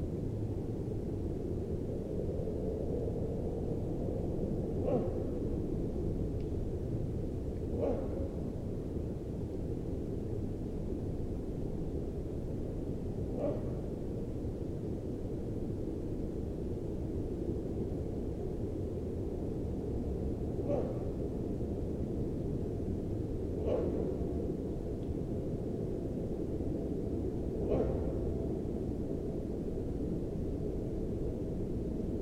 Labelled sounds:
Ural Owl (Strix uralensis)